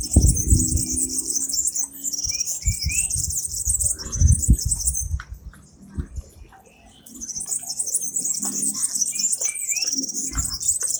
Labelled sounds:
European Serin (Serinus serinus)
- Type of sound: song